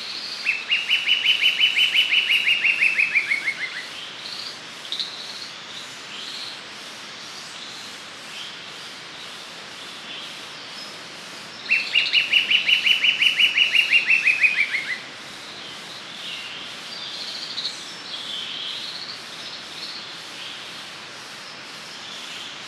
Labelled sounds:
Planalto Woodcreeper (Dendrocolaptes platyrostris)
- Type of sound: song